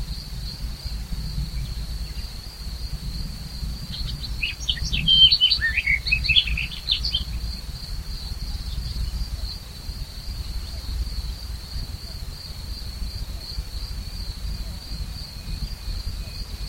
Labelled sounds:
Barred Warbler (Curruca nisoria)